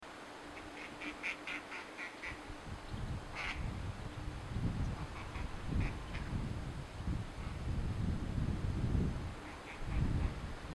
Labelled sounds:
Mallard (Anas platyrhynchos)
- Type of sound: call
- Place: Te Kouma, Thames-Coromandel District, Waikato, New Zealand
- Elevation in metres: 10
- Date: 2017-10-02 12:20
- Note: A pair of birds calling from farmland